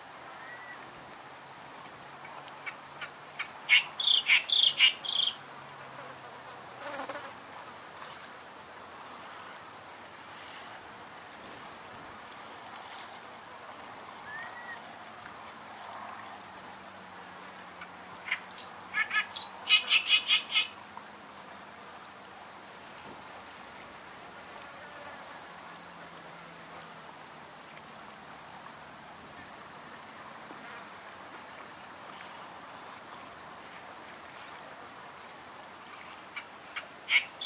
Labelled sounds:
Clamorous Reed Warbler (Acrocephalus stentoreus)
- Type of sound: song